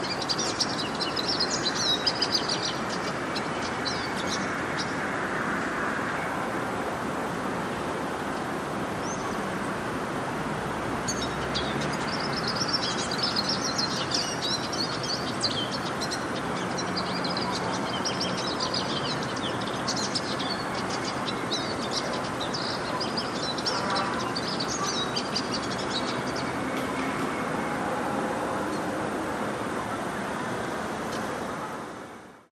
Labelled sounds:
Hooded Siskin (Spinus magellanicus)
- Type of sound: call